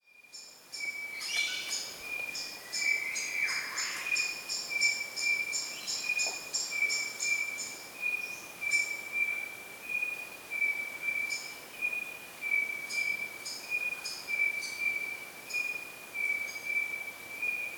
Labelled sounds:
Grey-headed Robin (Heteromyias cinereifrons)
- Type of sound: song
- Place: Cathedral Fig Tree Danbulla, Atherton Tableland Qld, Australia
- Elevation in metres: 750
- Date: 2013-08-04 17:45
- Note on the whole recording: Some honeyeaters(?) in the background (suggestions?) Recording modified slightly: high pass filtering (< 500 Hz), some amplifying